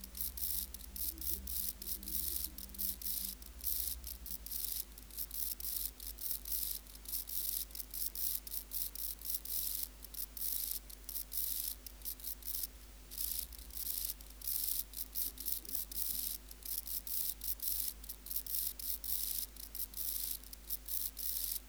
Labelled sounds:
Chorthippus karelini
- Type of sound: courtship song